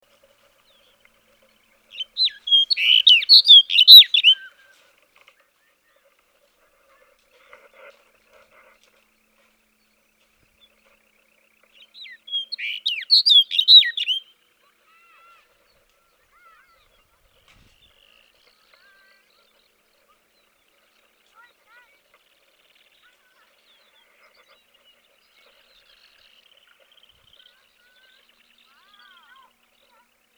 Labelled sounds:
Snow Bunting (Plectrophenax nivalis)
- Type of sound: song
- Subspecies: nivalis
- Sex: male
- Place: Point Barrow (base of) North Slope, Alaska, United States
- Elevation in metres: 0
- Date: 2015-06-14 14:59
- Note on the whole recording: Same bird as XC276973